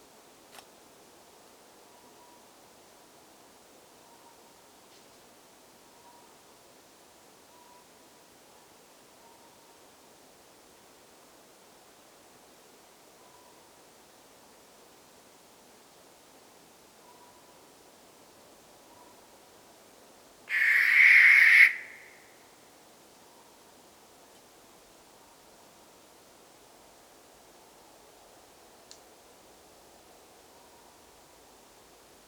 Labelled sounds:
Western Barn Owl (Tyto alba)
- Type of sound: nocturnal flight call